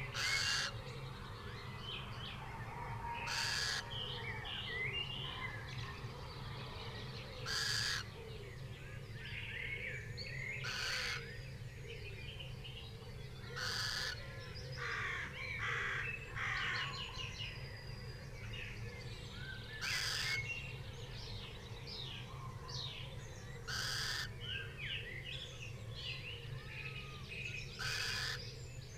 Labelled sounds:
Little Owl (Athene noctua)
- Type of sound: call